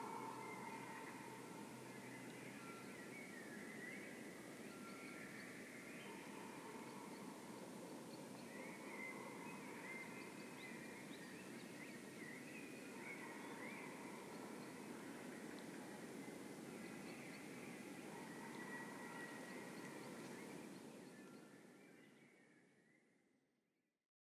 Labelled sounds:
Northern Raven (Corvus corax)